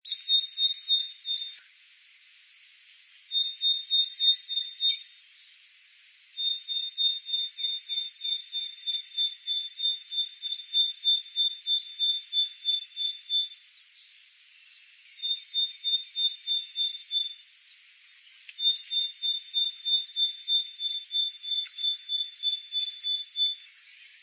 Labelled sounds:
Red-cheeked Wattle-eye (Platysteira blissetti)
- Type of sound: song
- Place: Road to Sushen forest, Central, Ghana
- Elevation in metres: 180
- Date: 2018-01-20 08:00
- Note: Singing in dense farmbush. Filtered